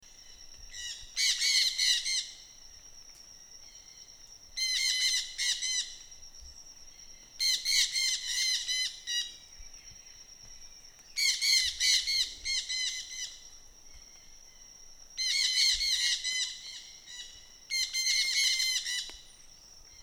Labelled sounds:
Golden-capped Parakeet (Aratinga auricapillus)
- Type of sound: song
- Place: Taquara - Belmonte, Bahia, Brazil
- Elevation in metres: 220
- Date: 2012-05-10 06:30